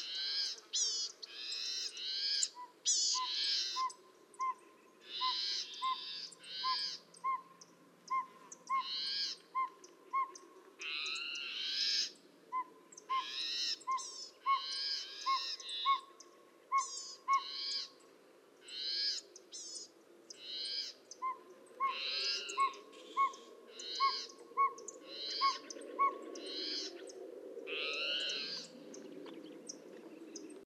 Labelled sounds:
Northern Pygmy Owl (Glaucidium californicum)